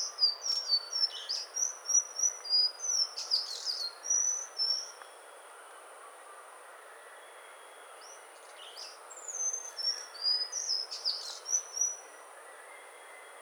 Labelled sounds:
White-gorgeted Flycatcher (Anthipes monileger)
- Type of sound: song